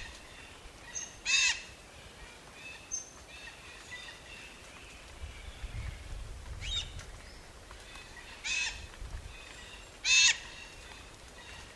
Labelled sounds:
Golden-plumed Parakeet (Leptosittaca branickii)
- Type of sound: call